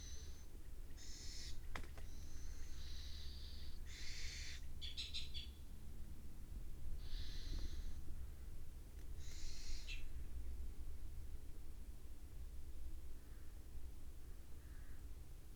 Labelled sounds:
Little Owl (Athene noctua)
- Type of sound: call
- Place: Ryedale District (near Helperthorpe), North Yorkshire, England, United Kingdom
- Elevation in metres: 70
- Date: 2017-07-03 22:21